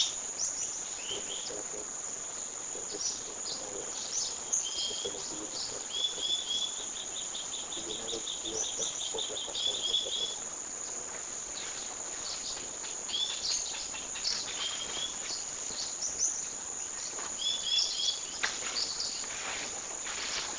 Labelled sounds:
Mouse-colored Tyrannulet (Phaeomyias murina)
- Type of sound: song
- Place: desierto de la Tatacoa_Huila, Colombia
- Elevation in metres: 400
- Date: 2011-05-12 08:00